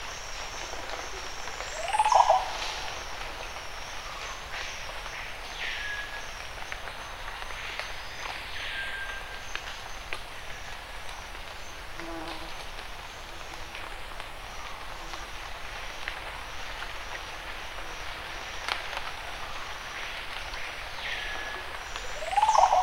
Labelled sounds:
Green Oropendola (Psarocolius viridis)
- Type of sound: song
- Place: Rio Grande area, Bolivar, Venezuela
- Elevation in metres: 100
- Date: 2003-08-07 07:15
- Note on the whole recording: ID certainty 100%. (Archiv. tape 177 side A track 8 seq. A)